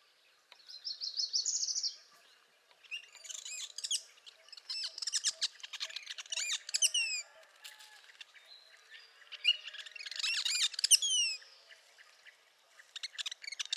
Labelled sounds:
Tropical Parula (Setophaga pitiayumi)
- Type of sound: song